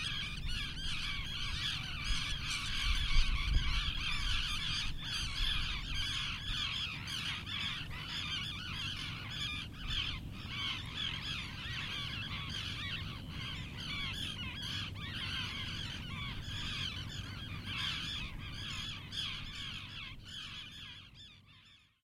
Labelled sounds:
White-cheeked Tern (Sterna repressa)